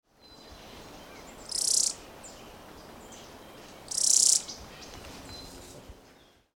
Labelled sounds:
Crescent-chested Warbler (Oreothlypis superciliosa)
- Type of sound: call
- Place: Coajamulco, Mexico
- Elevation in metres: 2500
- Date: 2016-02-27 11:50